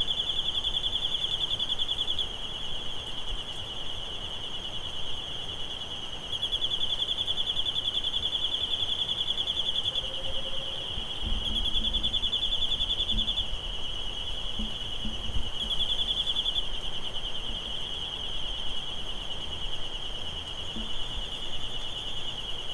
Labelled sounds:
Scaled Antpitta (Grallaria guatimalensis)
- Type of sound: song